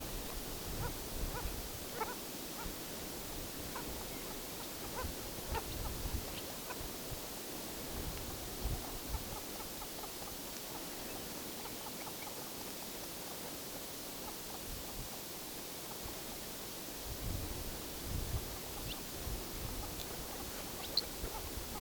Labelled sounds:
Wilson's Phalarope (Phalaropus tricolor)
- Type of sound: call
- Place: Railroad Rd wetland, Carbon County, Montana, United States
- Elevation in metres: 1400
- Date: 2017-05-19 13:16